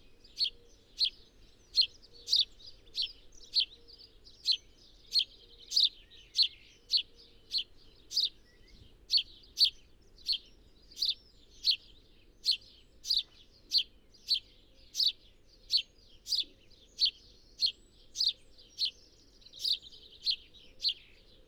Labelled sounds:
House Sparrow (Passer domesticus)
- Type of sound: song